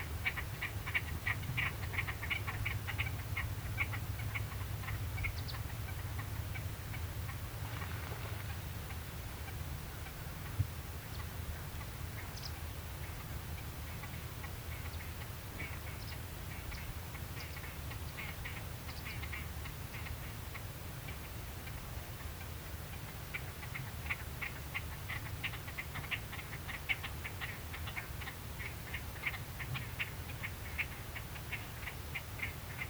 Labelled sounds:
Great Crested Grebe (Podiceps cristatus)
- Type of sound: call